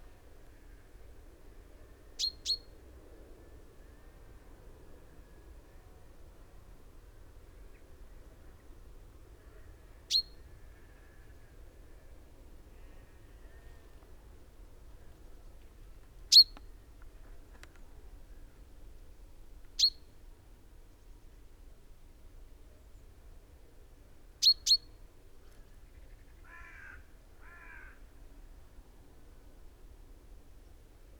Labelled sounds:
Common Chaffinch (Fringilla coelebs)